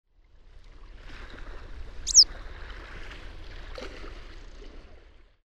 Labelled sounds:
Western Yellow Wagtail (Motacilla flava)
- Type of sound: call, flight call
- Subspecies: thunbergi
- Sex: male
- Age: juvenile
- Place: N Borstahusen, Landskrona, Sweden
- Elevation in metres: 0
- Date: 2023-11-05 10:30
- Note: Bird calling in flight